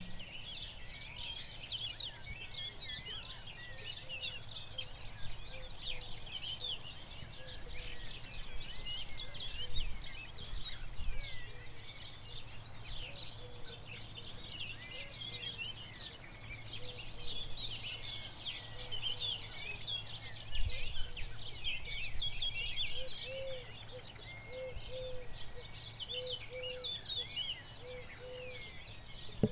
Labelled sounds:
Eurasian Collared Dove (Streptopelia decaocto)
- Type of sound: song
- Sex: male
- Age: adult
- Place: Paul da Pedreira do Cabo Da Praia, Praia da Vitória, Azores, Portugal
- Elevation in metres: 0
- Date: 2023-06-20 10:27